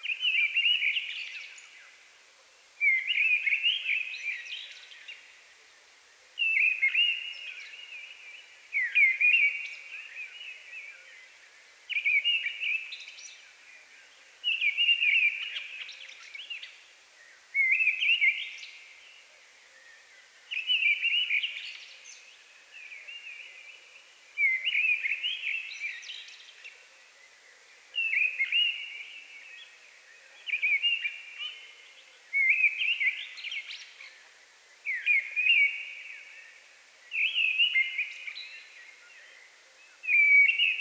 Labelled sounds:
Mistle Thrush (Turdus viscivorus)
- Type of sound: song